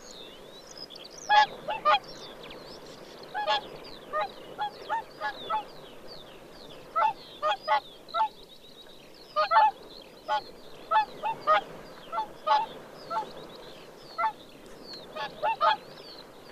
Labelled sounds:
Whooper Swan (Cygnus cygnus)
- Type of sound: call